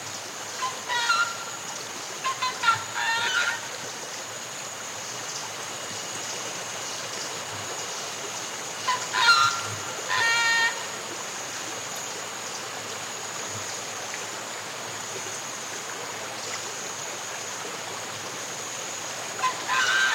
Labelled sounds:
Red-throated Caracara (Ibycter americanus)
- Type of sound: call